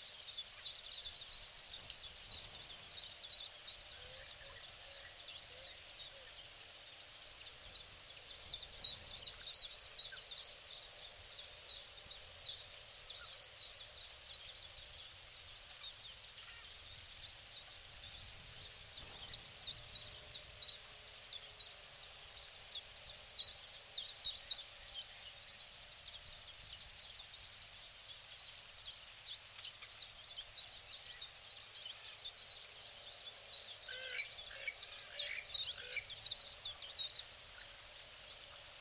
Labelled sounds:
Common Chiffchaff (Phylloscopus collybita)